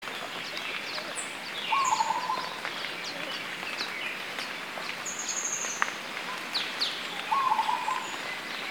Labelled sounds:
Common Waxbill (Estrilda astrild)
- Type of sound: flight call
- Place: Curepipe, Plaines Wilhems, Mauritius
- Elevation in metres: 600
- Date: 2014-11-18 09:00